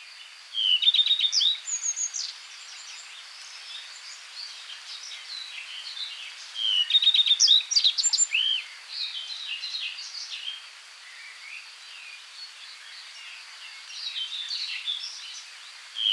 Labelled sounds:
Common Redstart (Phoenicurus phoenicurus)
- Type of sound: song